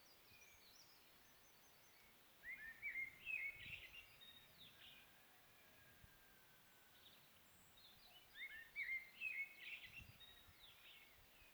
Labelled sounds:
Common Blackbird (Turdus merula)